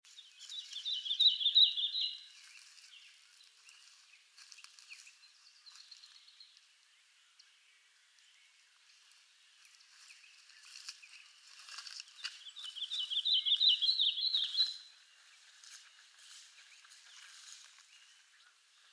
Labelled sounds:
Painted Whitestart (Myioborus pictus)
- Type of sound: song
- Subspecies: pictus
- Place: Reserva de la Chara Pinta (Tufted Jay Preserve), Sinaloa, Mexico
- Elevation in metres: 2000
- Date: 2019-04-21 10:37
- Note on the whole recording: not seen; interval altered at 1:55